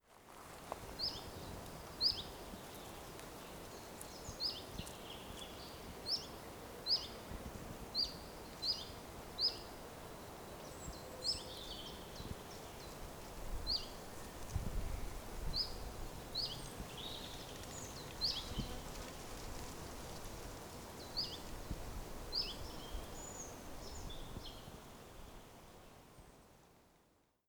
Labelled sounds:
Common Chiffchaff (Phylloscopus collybita)
- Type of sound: call, sweeoo call
- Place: Ludwigsburg (near Tamm), Stuttgart, Baden-Württemberg, Germany
- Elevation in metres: 280
- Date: 2017-04-06 16:06